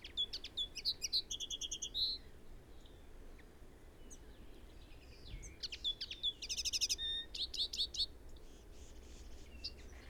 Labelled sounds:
Common Linnet (Linaria cannabina)
- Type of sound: song